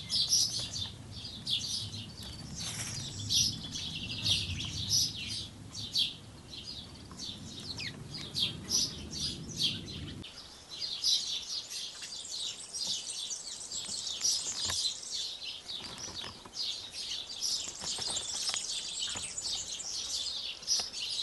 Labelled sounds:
House Sparrow (Passer domesticus)